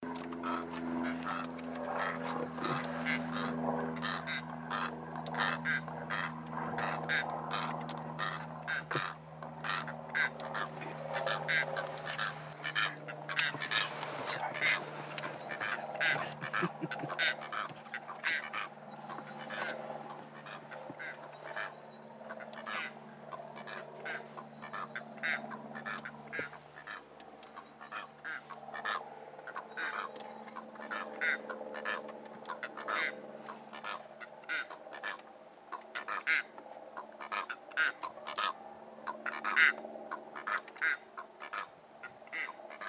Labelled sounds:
Blue Korhaan (Eupodotis caerulescens)
- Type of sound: call
- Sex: female, male
- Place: Queenstown, Stormberg District, Eastern Cape, South Africa
- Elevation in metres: 1100
- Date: 2017-01-21 15:00
- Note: A pair heard calling in short grassland on the roadside in mid summer